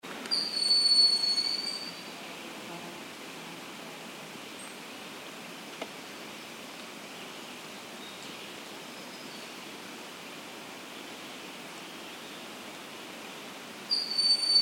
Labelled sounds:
Broad-winged Hawk (Buteo platypterus)
- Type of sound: call
- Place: Caroline (near Brooktondale), Tompkins County, New York, United States
- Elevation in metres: 460
- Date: 2019-06-07 09:30